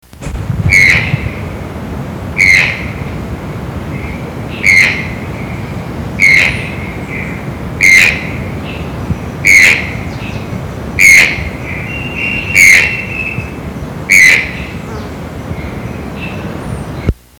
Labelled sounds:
Channel-billed Toucan (Ramphastos vitellinus)
- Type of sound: call
- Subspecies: ariel
- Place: Tijuca National Park - RJ, Brazil
- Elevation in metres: 700
- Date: 2005-07-28 11:00